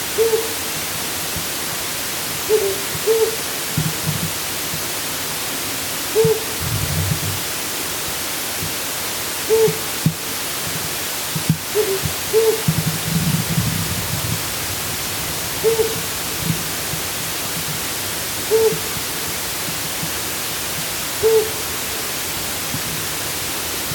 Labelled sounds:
Flammulated Owl (Psiloscops flammeolus)
- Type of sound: song
- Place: Road 25S17, Greenhorn Mountains, Kern County, California, United States
- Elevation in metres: 2000
- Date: 2018-06-15 23:58
- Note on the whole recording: Male advertising calls recorded on a west-facing slope with incense cedar, black oak, white fir, Jeffrey pine, and sugar pine. Equipment: Sound Devices MixPre 3, Sennheiser ME62, and a Telinga 22 inch parabolic dish hand-held. Edits: trimmed and normalized to -3 dB. The limiter was turned on